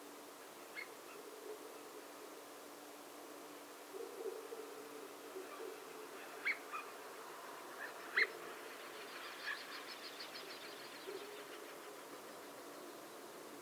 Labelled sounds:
Eurasian Wigeon (Mareca penelope)
- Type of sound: nocturnal flight call
- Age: adult
- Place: Ireland, Cork, County Cork
- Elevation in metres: 160
- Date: 2020-11-05 21:00